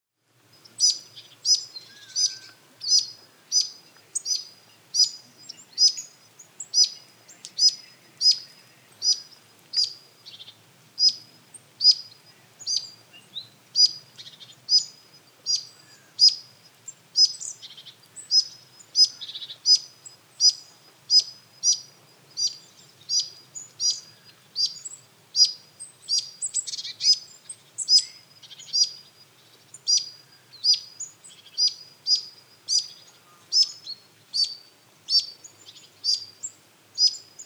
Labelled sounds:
Collared Flycatcher (Ficedula albicollis)
- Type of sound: call
- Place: Burgsvik, Gotland, Sweden
- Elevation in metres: 0
- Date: 2011-08-23 09:00
- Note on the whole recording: Same bird on XC87101 - XC87103